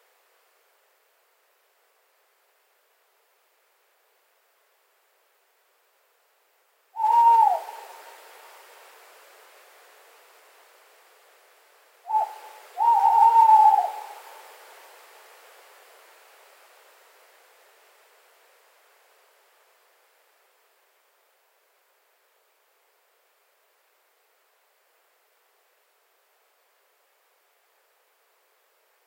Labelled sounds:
Tawny Owl (Strix aluco)
- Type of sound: song